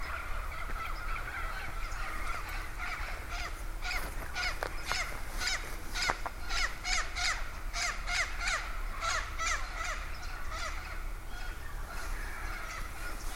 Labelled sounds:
Vinaceous-breasted Amazon (Amazona vinacea)
- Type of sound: flight call
- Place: Campos do Jordão, São Paulo, Brazil
- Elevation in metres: 1500
- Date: 2014-05-19 08:00